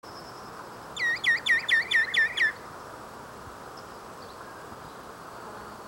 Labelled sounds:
White-winged Becard (Pachyramphus polychopterus)
- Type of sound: song
- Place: Hidráulica, Capão do Leão, Rio Grande do Sul, Brazil
- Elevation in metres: 30
- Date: 2008-10-20 13:25